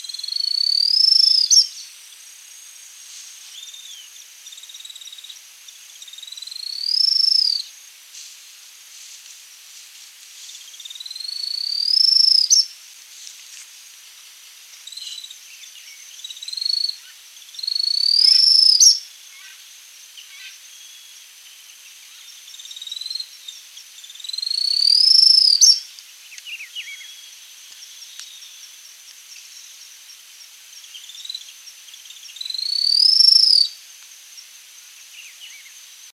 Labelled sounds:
Plain Inezia (Inezia inornata)
- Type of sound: song